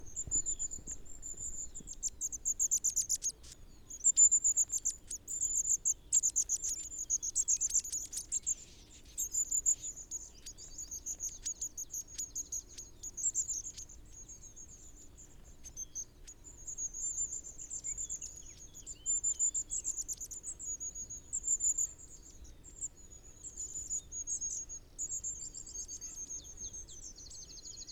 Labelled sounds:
Long-tailed Tit (Aegithalos caudatus)
- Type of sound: begging call, call, flight call
- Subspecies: rosaceus
- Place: Ryedale District, (near Weaverthorpe), North Yorkshire, England, United Kingdom
- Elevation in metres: 100
- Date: 2021-05-25 06:51